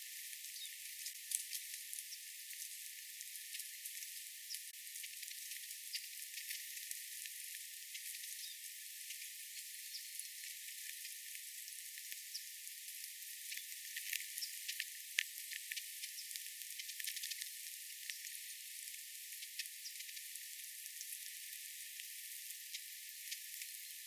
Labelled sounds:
Eurasian Siskin (Spinus spinus)